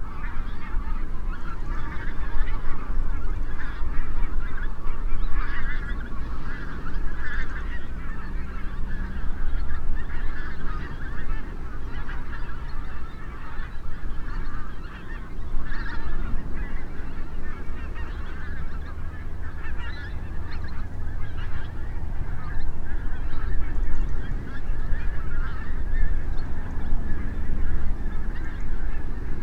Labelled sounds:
Pink-footed Goose (Anser brachyrhynchus)